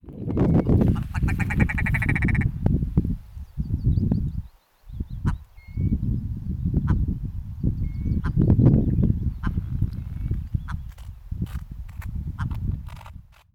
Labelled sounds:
Willow Ptarmigan (Lagopus lagopus)
- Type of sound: song
- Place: Fjällnäs Härjedalen, Jämtlands län, Sweden
- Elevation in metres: 850
- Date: 2021-06-11 08:30